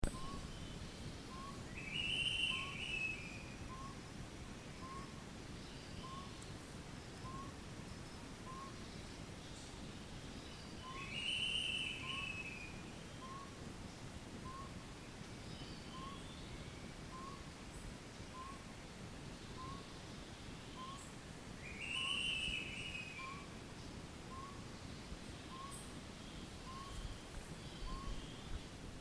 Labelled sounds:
Tody Motmot (Hylomanes momotula)
- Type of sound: Call
- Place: TCU Research Station, Costa Rica
- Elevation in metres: 700
- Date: 2011-03-18 07:00
- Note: Unseen bird, called continiously throughout morning